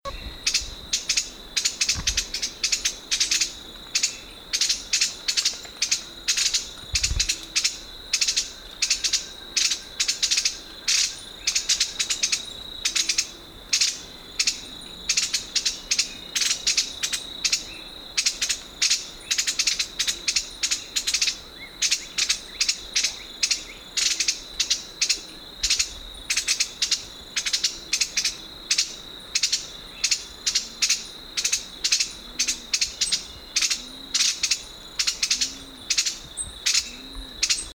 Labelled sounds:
Fulvous Wren (Cinnycerthia fulva)
- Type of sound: call
- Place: Sacramento Alto, La Paz, BO, Bolivia
- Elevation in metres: 2500
- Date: 2019-10-02 16:43